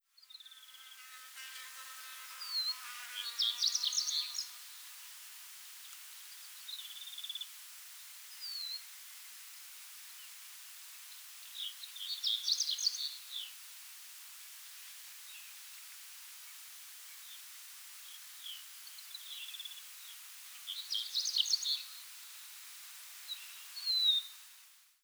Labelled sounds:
Striolated Bunting (Emberiza striolata)
- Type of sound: song
- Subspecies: striolata
- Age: adult
- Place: Geno protected area, Iran
- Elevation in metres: 950
- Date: 2019-04-29 08:30